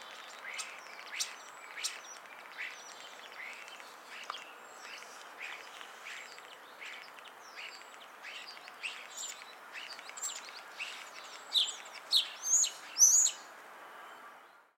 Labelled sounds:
Common Starling (Sturnus vulgaris)
- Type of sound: song